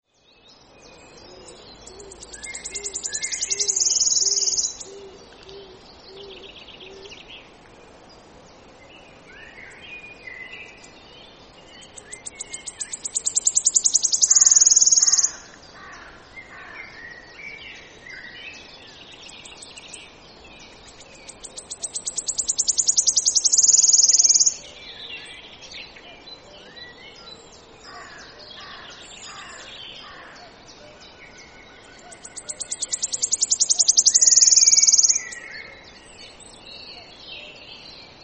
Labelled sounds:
Wood Warbler (Phylloscopus sibilatrix)
- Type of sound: song
- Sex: male
- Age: adult
- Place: Puttenham Common, United Kingdom
- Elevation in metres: 90
- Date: 2021-05-02 08:50